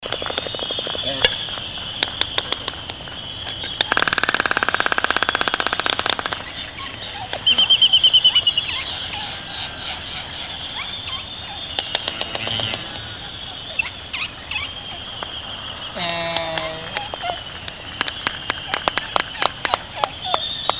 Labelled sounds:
Laysan Albatross (Phoebastria immutabilis)
- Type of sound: bill clappering, call, song
- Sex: female, male
- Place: Sand Island Midway Atoll, United States
- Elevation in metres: 10
- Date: 1997-12-25
- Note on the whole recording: Laysan pair dancing soundscape ... some windblast and mechanical noise in the background